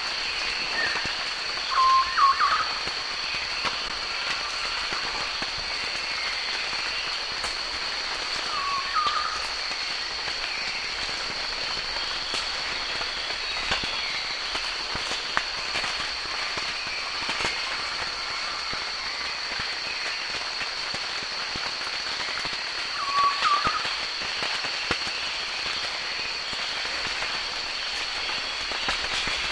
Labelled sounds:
Green Broadbill (Calyptomena viridis)
- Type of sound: song